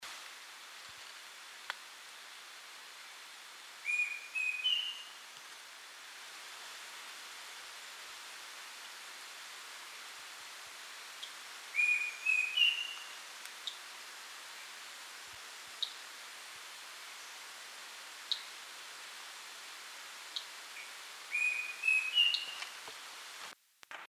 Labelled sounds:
Brown-banded Antpitta (Grallaria milleri)
- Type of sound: Song
- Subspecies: milleri
- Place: Hacienda Las Cruces, area La Ceja-Toche, Mpio Ibague, Tolima, Colombia
- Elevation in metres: 2500
- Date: 1998-06-18 08:46